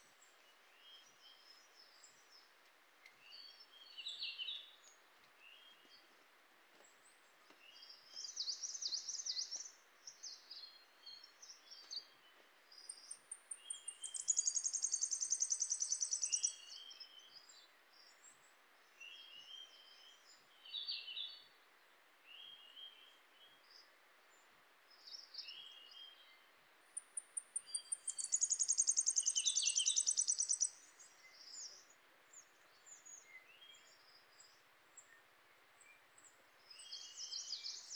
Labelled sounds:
Gansu Leaf Warbler (Phylloscopus kansuensis)
- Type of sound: song